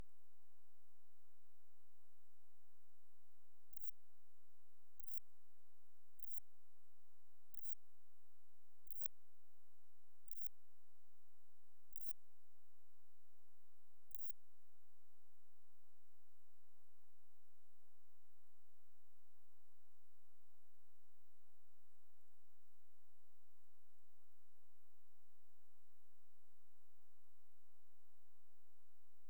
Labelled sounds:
Macpherson's Striped Bush-cricket (Odontura macphersoni)